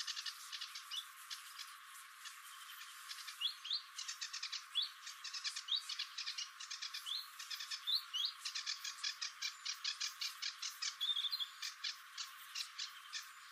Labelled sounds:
Sedge Warbler (Acrocephalus schoenobaenus)
- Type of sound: song